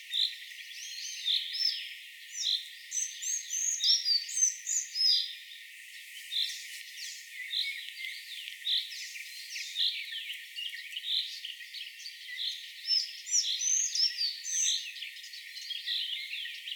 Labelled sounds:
Collared Flycatcher (Ficedula albicollis)